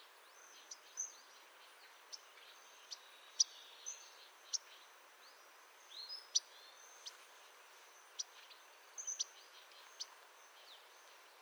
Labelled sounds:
Northern Pygmy Owl (Glaucidium californicum)
- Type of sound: song